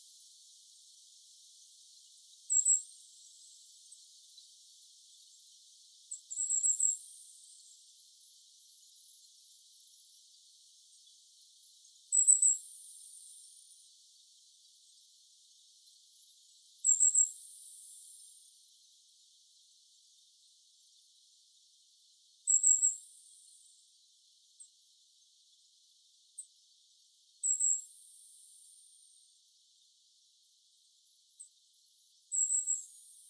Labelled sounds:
Golden-crowned Kinglet (Regulus satrapa)
- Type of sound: song